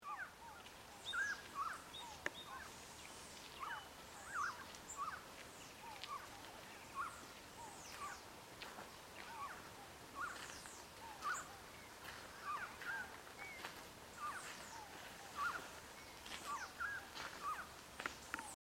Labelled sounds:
Montezuma Oropendola (Psarocolius montezuma)
- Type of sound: call
- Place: Dry forest west of Coyoles airport, Yoro, Honduras
- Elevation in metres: 170
- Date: 2014-01-22 09:30